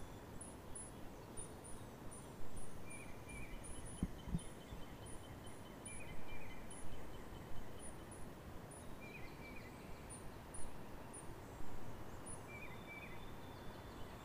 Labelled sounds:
Tufted Titmouse (Baeolophus bicolor)